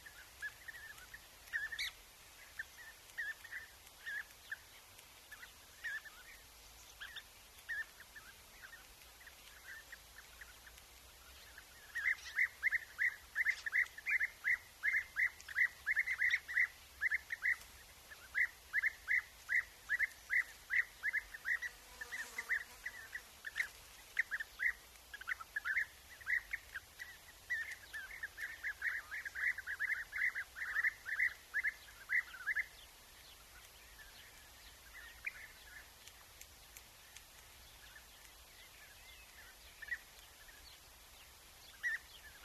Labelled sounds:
European Bee-eater (Merops apiaster)